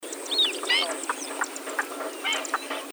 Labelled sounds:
Cinnamon Bittern (Ixobrychus cinnamomeus)
- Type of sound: flight call
- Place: Phnom Krom Marsh, nr Siem Reap, Cambodia
- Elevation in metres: 10
- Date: 2013-03-13 08:30
- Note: Flushed from a wet marsh - different bird to XC127910. The notes may represent an alarm call - the first call note is just after 1:00 seconds